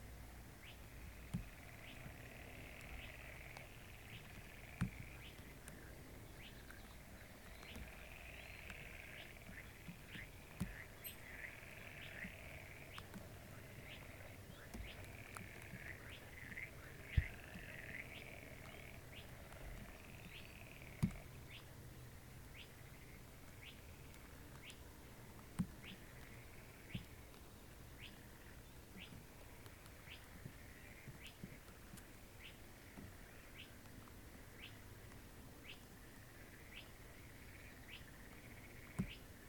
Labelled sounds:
Spotted Crake (Porzana porzana)
- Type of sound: song
- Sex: male
- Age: adult
- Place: Arrondissement d'Abbeville (near Port-le-Grand), Somme, Hauts-de-France, France
- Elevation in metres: 0
- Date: 2021-07-01 02:16
- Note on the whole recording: The singing male of Spotted Crake, that sing with the five singing males of Baillon's Crake detected on this site during this night (see all my others recordings of Baillon's Crake for this date and this night). The same singing male as XC690754